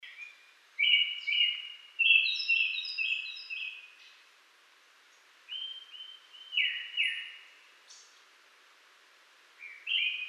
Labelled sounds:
Black Thrush (Turdus infuscatus)
- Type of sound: song
- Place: Campamento El Triunfo, Chiapas, Mexico
- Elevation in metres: 1900
- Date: 2015-03-23 17:33
- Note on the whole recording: may be same individual as XC334986; different from any recorded before; from canopy on windy evening